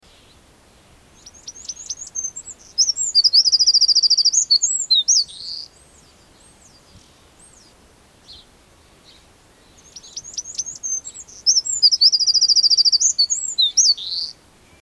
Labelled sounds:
Eurasian Wren (Troglodytes troglodytes)
- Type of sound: Song
- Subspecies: zetlandicus
- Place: Shetland, United Kingdom
- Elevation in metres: 3
- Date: 2009-06-10